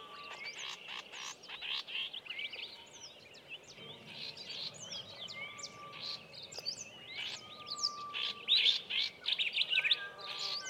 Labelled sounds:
Cape Batis (Batis capensis)
- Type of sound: song